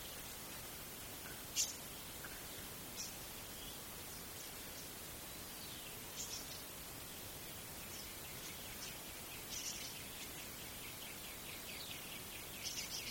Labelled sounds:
Grey-breasted Spiderhunter (Arachnothera modesta)